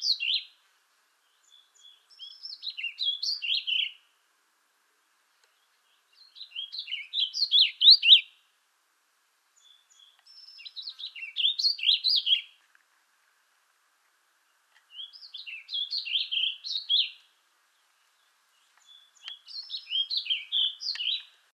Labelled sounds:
Warbling Vireo (Vireo gilvus)
- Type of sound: song